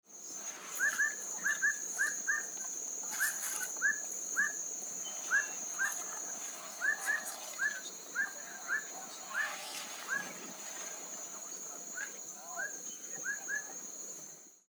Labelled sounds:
Xavier's Greenbul (Phyllastrephus xavieri)
- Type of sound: call
- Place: Kirimia, Semuliki National Park, Bundibugyo, Western Region, Uganda
- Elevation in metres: 700
- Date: 2015-03-07 08:40
- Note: Presumably same individual as in XC274010. Habitat: primary evergreen forest